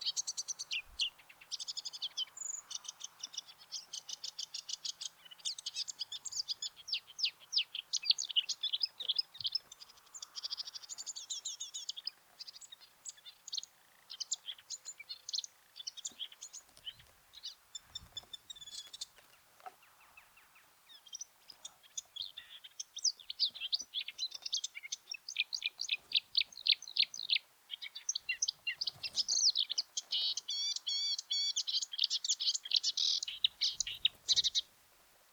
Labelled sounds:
Marsh Warbler (Acrocephalus palustris)
- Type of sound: song